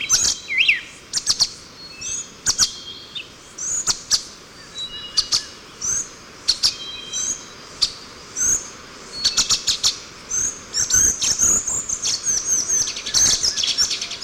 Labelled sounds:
Ochre-breasted Tanager (Chlorothraupis stolzmanni)
- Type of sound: dawn song